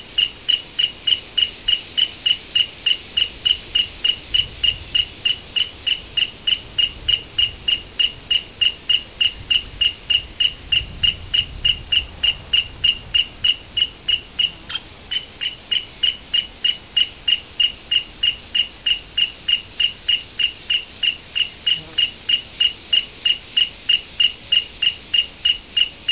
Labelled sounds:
Russet-crowned Crake (Rufirallus viridis)
- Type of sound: song